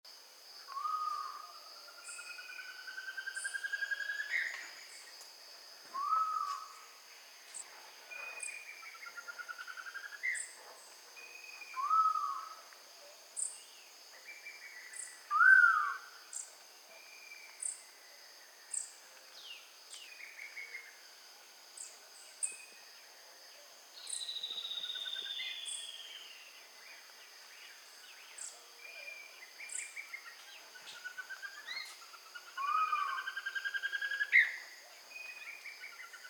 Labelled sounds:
Greyish Mourner (Rhytipterna simplex)
- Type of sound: song
- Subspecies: frederici
- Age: adult
- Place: Sadiri Lodge, Bolivia
- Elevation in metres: 850
- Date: 2023-11-06 06:59
- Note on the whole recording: more than one individual